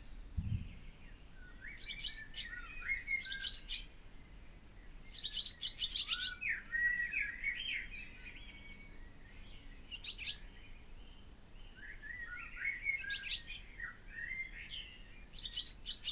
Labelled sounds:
Barn Swallow (Hirundo rustica)
- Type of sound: song